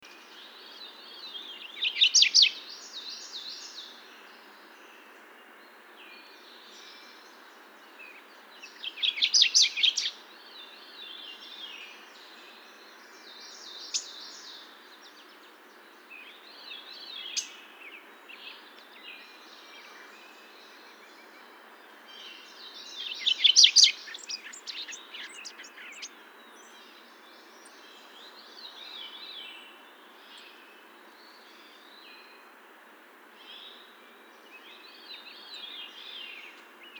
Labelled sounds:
Mourning Warbler (Geothlypis philadelphia)
- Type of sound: call, song
- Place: Elsen's Hill, DuPage County, Illinois, United States
- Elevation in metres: 240
- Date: 2019-05-26 05:39